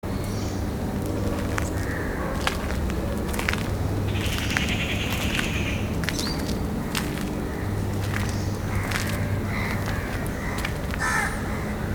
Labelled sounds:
Rufous Treepie (Dendrocitta vagabunda)
- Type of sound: alarm call
- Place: Bardez (near Calangute), North Goa, Goa, India
- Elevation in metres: 10
- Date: 2013-12-09 05:30